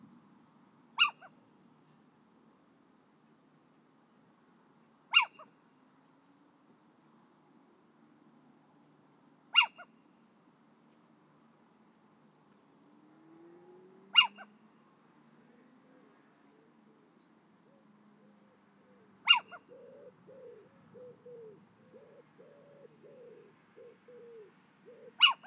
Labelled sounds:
Little Owl (Athene noctua)
- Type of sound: call
- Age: adult
- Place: Hessay, York, England, United Kingdom
- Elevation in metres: 20
- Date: 2023-08-09 17:00
- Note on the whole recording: adult calling next to fledged young; unmodified recording